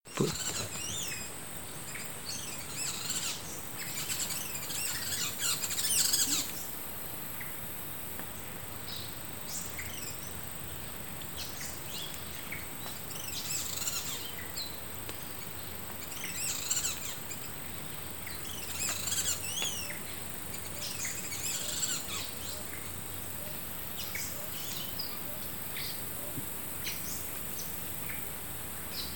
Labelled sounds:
One-colored Becard (Pachyramphus homochrous)
- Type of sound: song
- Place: Las Gaviotas, Colombia
- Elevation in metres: 30
- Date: 2017-12-04 16:00